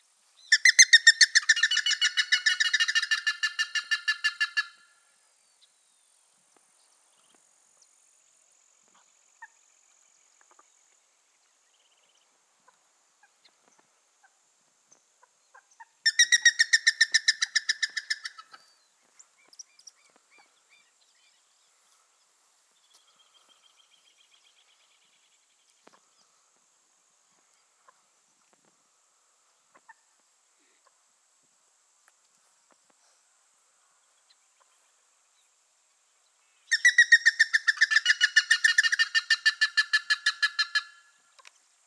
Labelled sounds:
Plumbeous Ibis (Theristicus caerulescens)
- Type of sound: call, duet
- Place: Barra do Quaraí, Rio Grande do Sul, Brazil
- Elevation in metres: 50
- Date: 2023-07-27